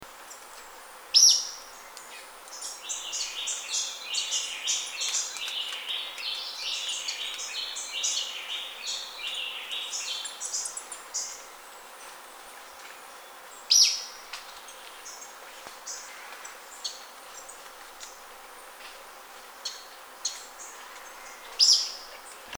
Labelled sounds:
Scaly-throated Foliage-gleaner (Anabacerthia variegaticeps)
- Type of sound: call
- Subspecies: variegaticeps
- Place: track to peak nr Quetzal camp, El Triunfo, Mexico
- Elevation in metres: 2200
- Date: 2015-03-14 10:10